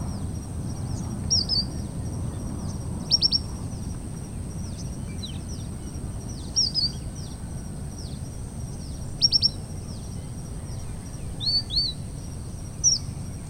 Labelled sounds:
Red Avadavat (Amandava amandava)
- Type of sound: song